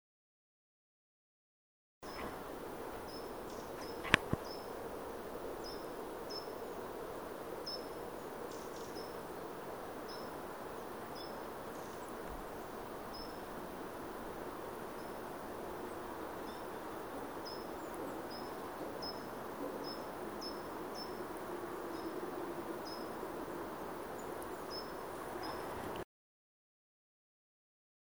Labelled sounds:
Short-toed Treecreeper (Certhia brachydactyla)
- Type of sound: call
- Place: Berlin, Berlin, Germany
- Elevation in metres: 30
- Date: 2020-01-02 10:30